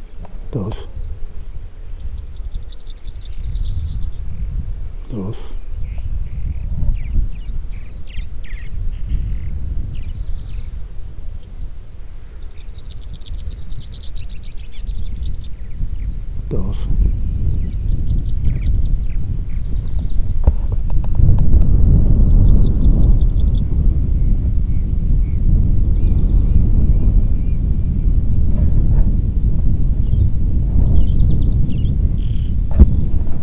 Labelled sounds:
Greater Yellow Finch (Sicalis auriventris)
- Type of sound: song